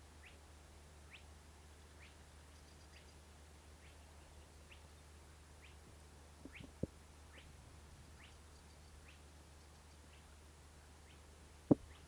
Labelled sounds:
Spotted Crake (Porzana porzana)
- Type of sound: song